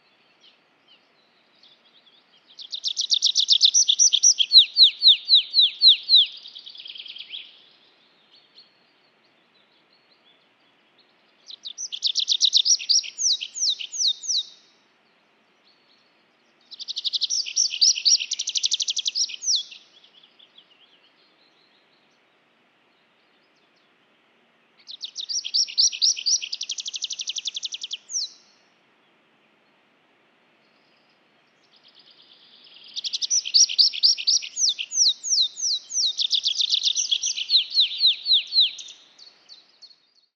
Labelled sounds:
Tree Pipit (Anthus trivialis)
- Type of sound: song